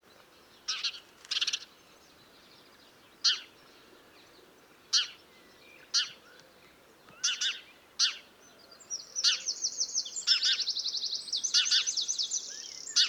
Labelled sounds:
House Sparrow (Passer domesticus)
- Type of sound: alarm call
- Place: Broomley, Northumberland, United Kingdom
- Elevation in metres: 90
- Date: 2013-07-08 05:27
- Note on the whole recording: Alarm for Little Owl